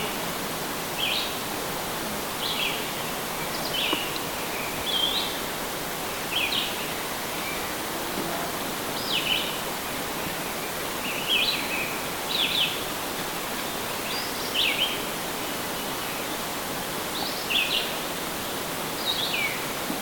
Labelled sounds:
Red-eyed Vireo (Vireo olivaceus)
- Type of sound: song
- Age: adult
- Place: Hazelton, Kitimat-Stikine, British Columbia, Canada
- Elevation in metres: 240
- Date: 2021-06-20 15:30
- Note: Audio: normalized Habitat: mature aspen forest near the Skeena river